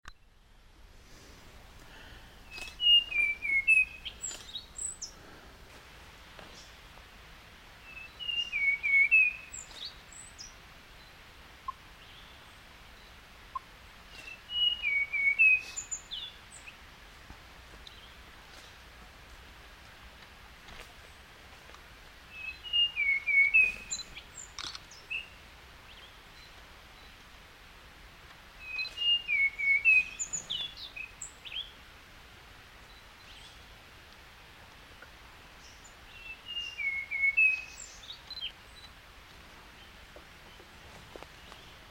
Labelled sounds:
Orange Ground Thrush (Geokichla gurneyi)
- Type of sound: song
- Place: Amahlathi Local Municipality, Amatole, Eastern Cape, South Africa
- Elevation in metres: 950
- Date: 2015-08-22 10:00